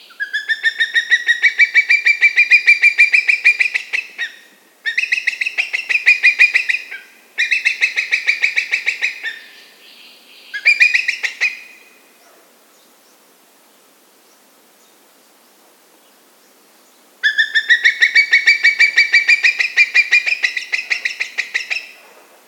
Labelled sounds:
Crowned Eagle (Stephanoaetus coronatus)
- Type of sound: call
- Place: Dibililo camp, daily trips from camp, Mafwemiro forest, Mpwapwa, Dodoma Region, Tanzania
- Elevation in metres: 2040
- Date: 2019-06-03 16:59